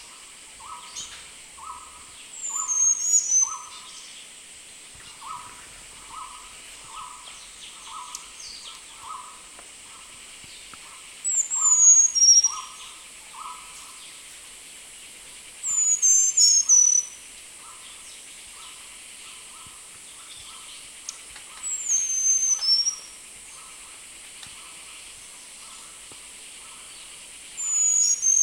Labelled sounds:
Small Niltava (Niltava macgrigoriae)
- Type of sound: song
- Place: Umphang Trail, Chong Yen, Mae Wong NP, Thailand
- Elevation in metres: 1200
- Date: 2014-03-07 09:30
- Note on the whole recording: One male in small trees at forest edge, at start of old Umphang trail at Chong Yen